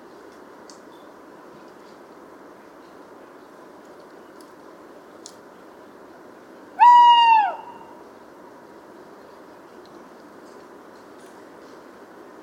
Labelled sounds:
Tawny Owl (Strix aluco)
- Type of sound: song